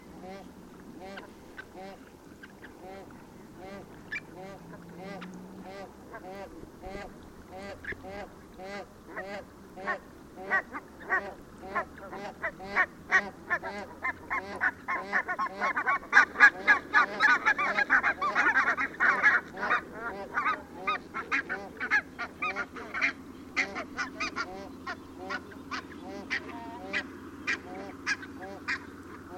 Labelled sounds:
Barnacle Goose (Branta leucopsis)
- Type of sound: song
- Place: Longyearbyen, Spitsbergen, Norway
- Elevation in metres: 50
- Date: 2014-06-01 18:00